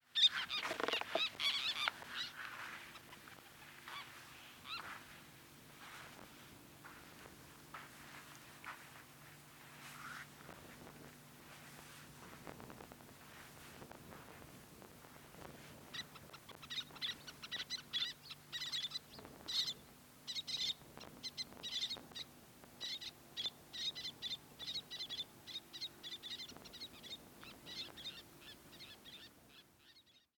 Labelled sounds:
Saunders's Tern (Sternula saundersi)
- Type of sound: call, flight call
- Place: Lulu Island, Abu Dhabi, United Arab Emirates
- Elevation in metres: 0
- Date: 2021-03-19 10:30
- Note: Calls from small group on shore and then flying. High pass filter at 1000Hz, 12db applied to reduce wind hum